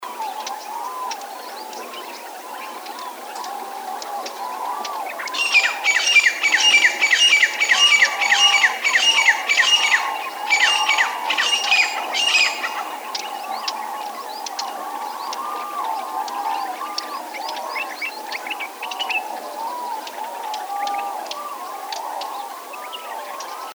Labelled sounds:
Grey Francolin (Ortygornis pondicerianus)
- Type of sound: flight call, song
- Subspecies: interpositus
- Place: West of Chhari Lake, Kutch, Gujarat (1), India
- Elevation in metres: 10
- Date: 2014-01-22 08:09